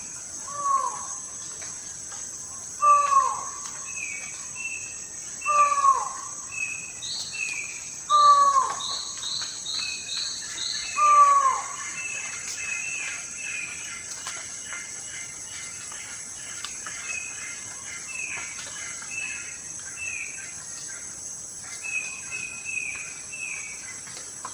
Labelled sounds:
Collared Forest Falcon (Micrastur semitorquatus)
- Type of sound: song
- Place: Pipeline Road, Soberania National Park, Panama
- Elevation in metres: 70
- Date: 2020-07-28 07:54